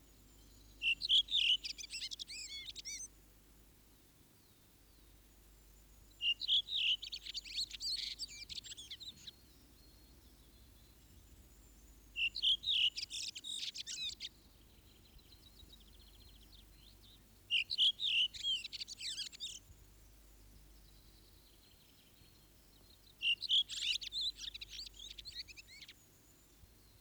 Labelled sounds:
Redwing (Turdus iliacus)
- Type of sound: song
- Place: Jungfruberget, Falun, Sweden
- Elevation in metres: 180
- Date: 1981-06-01 06:00
- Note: Song from the top of a spruce in the forest